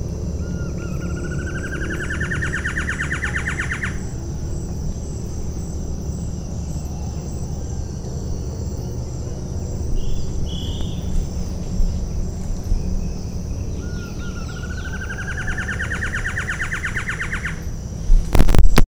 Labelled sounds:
Common Paradise Kingfisher (Tanysiptera galatea)